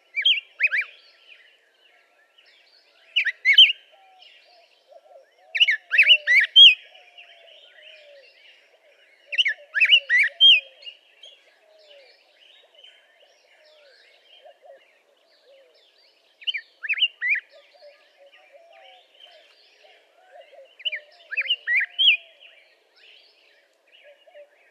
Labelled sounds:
Yellow Grosbeak (Pheucticus chrysopeplus)
- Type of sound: song